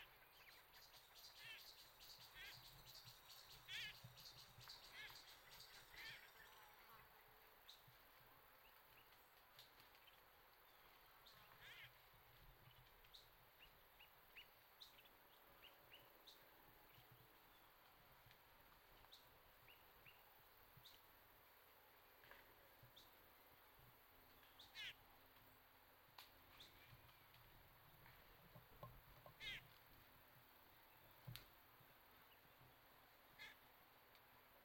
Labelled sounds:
Black-vented Oriole (Icterus wagleri)
- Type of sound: call